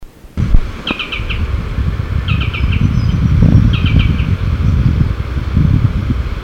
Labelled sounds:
Long-tailed Tapaculo (Scytalopus micropterus)
- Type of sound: scold
- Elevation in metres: 2035
- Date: 1991-08-23 06:22